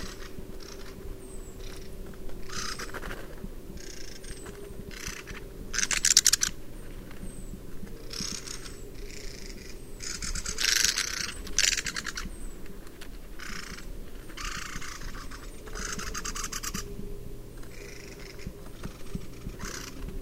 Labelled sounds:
Mistle Thrush (Turdus viscivorus)
- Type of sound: call